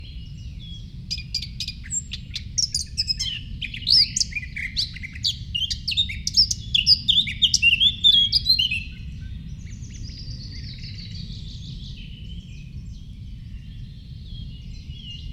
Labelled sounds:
Eurasian Blackcap (Sylvia atricapilla)
- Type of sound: song
- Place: Trögden, Uppsala län, Sweden
- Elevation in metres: 10
- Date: 2017-05-16 08:33